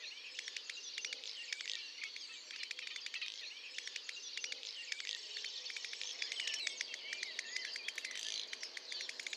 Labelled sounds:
Savi's Warbler (Locustella luscinioides)
- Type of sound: alarm call, call, flight call
- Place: Gif-sur-Yvette, Essonne, Île-de-France, France
- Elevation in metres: 70
- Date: 2020-05-30 04:00